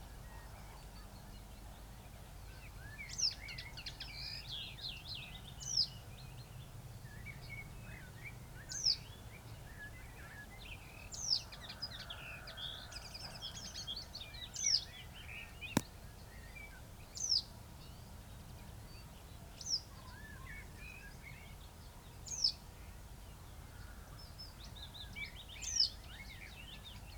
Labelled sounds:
Western Yellow Wagtail (Motacilla flava)